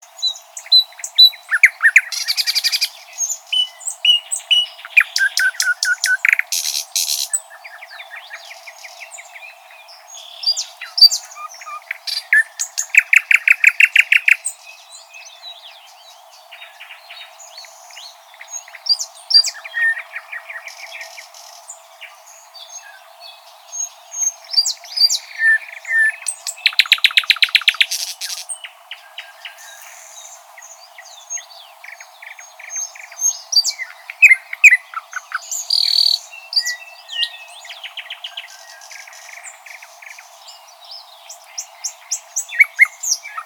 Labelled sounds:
Thrush Nightingale (Luscinia luscinia)
- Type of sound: song
- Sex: male
- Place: Cheboksary, gorod Cheboksary, Республика Чувашская - Чувашия, Russian Federation
- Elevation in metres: 190
- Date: 2014-05-22 11:30